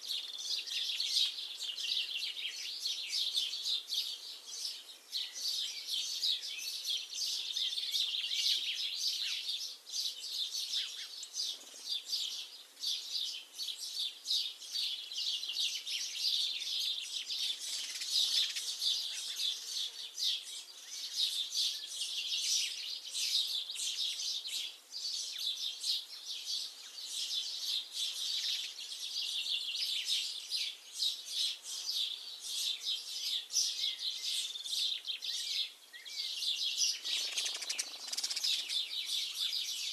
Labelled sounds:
House Sparrow (Passer domesticus)